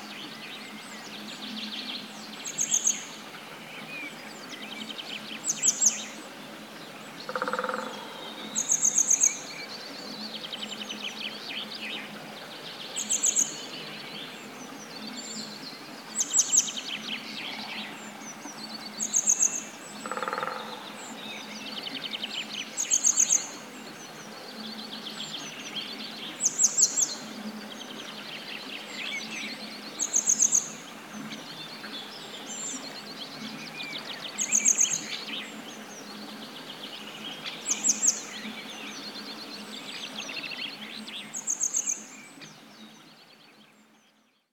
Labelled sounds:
Grey Wagtail (Motacilla cinerea)
- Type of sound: song